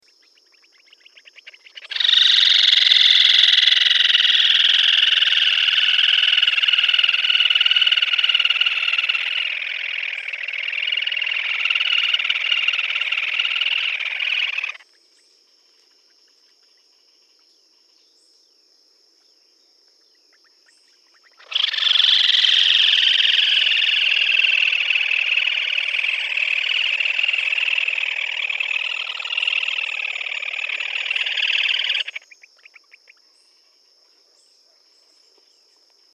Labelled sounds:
Rufous-sided Crake (Laterallus melanophaius)
- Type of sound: song
- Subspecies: melanophaius
- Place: Laguna Oconal, Villa Rica, Pasco, Peru
- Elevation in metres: 1600
- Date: 2009-11-21 17:50